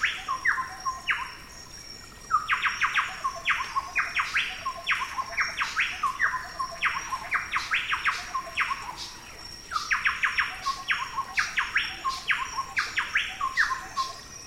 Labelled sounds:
Chowchilla (Orthonyx spaldingii)
- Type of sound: song